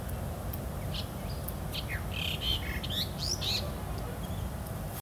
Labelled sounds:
Brahminy Starling (Sturnia pagodarum)
- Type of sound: call
- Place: Thailavaram, Kanchipuram, Tamil Nadu, India
- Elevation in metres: 50
- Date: 2018-05-07 18:00
- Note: A pair was seen near its nesting site, the nest probably with nestlings. Both adults were vocalizing